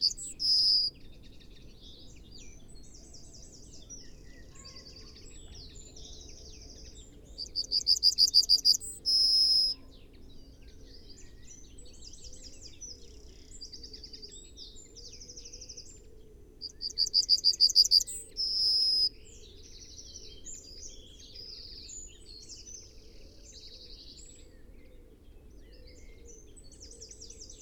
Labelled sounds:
Yellowhammer (Emberiza citrinella)
- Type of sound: song